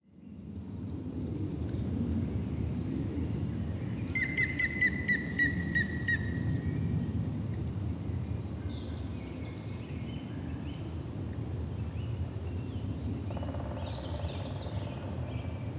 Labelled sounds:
Grey-headed Woodpecker (Picus canus)
- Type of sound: song
- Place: Ludwigsburg (near Markgröningen), Stuttgart, Baden-Württemberg, Germany
- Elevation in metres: 300
- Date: 2019-03-06 16:14